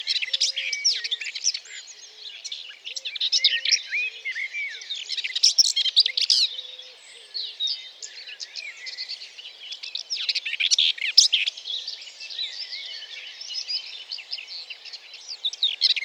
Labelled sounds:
Common Whitethroat (Curruca communis)
- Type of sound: song
- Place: Saint-Nom-la-Bretèche, Yvelines, Île-de-France, France
- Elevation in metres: 120
- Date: 2020-05-10 06:30